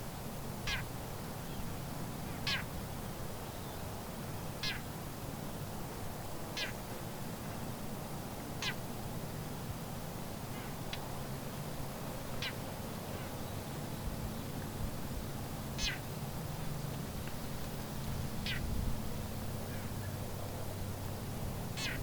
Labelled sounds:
Yellow-breasted Chat (Icteria virens)